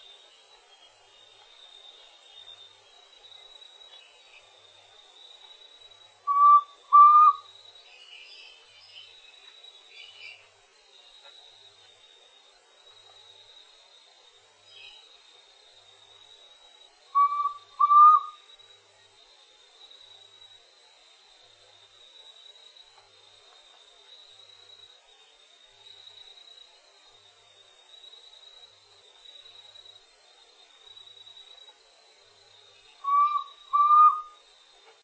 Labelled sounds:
White-throated Antpitta (Grallaria albigula)
- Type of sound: song